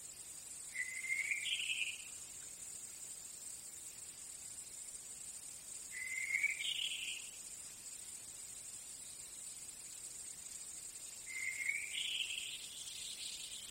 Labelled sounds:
Marbled Wren-Babbler (Turdinus marmoratus)
- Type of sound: song